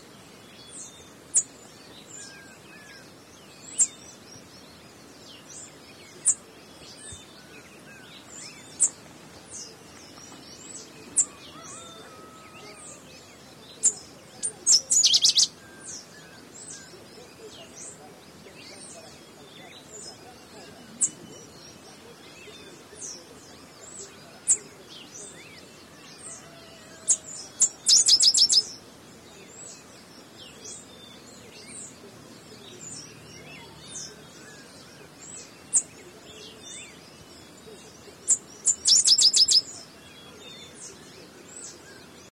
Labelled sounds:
Pale-headed Brushfinch (Atlapetes pallidiceps)
- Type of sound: subsong